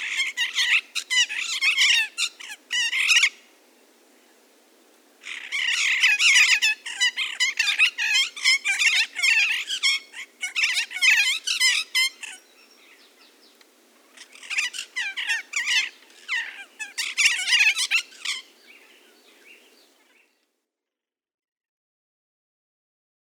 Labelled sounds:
Blue-winged Macaw (Primolius maracana)